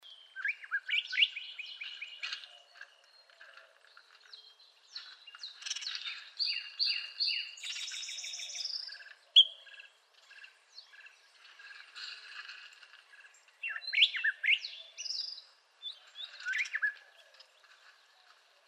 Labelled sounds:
Curve-billed Thrasher (Toxostoma curvirostre)
- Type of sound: song
- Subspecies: maculatum
- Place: Arroyo Uvalama, Álamos, Sonora, Mexico
- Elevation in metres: 400
- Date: 2018-07-19 06:22
- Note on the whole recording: a few short songs and song phrases; not sure if this is the same bird as in recent recording of fuller song (XC450477)